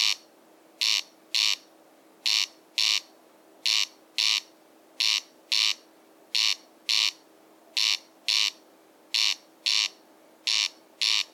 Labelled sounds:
Corn Crake (Crex crex)
- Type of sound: song